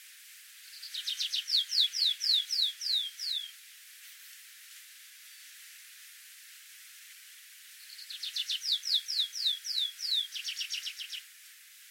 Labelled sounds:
Tree Pipit (Anthus trivialis)
- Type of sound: song
- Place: Baarn, Baarn, Utrecht, Netherlands
- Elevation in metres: 10
- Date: 2011-06-29 14:00